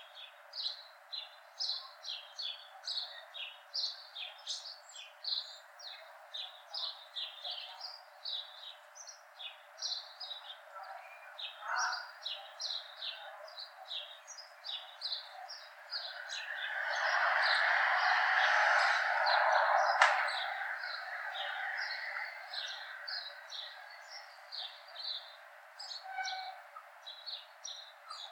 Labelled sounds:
Eurasian Tree Sparrow (Passer montanus)
- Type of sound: song